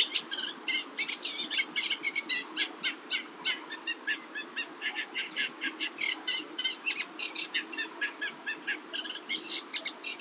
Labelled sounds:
Eurasian Reed Warbler (Acrocephalus scirpaceus)
- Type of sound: song